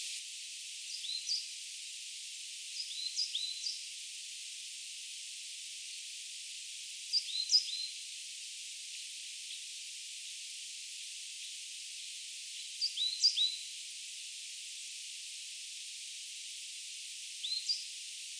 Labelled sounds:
Coal Tit (Periparus ater)
- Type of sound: song
- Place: Augsburg, Haunstetten-Ost, Siebentischwald, Germany
- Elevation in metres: 500
- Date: 2015-12-30 12:00